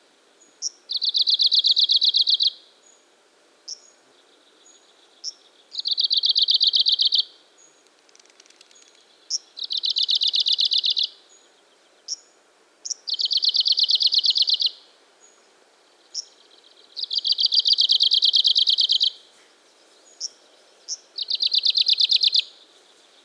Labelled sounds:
Arctic Warbler (Phylloscopus borealis)
- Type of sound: song
- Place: Kabansk, Kabansky District, Buryatiya Republits, Russian Federation
- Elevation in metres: 460
- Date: 2019-06-21 05:00